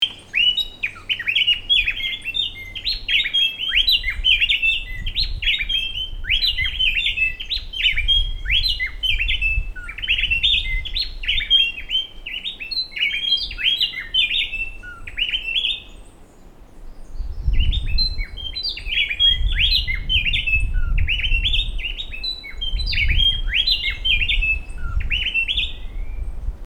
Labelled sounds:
Grey-breasted Wood Wren (Henicorhina leucophrys)
- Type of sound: song
- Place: Poás Volcano National Park, Poás, Alajuela, Costa Rica
- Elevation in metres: 2500
- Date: 2014-08-03 07:00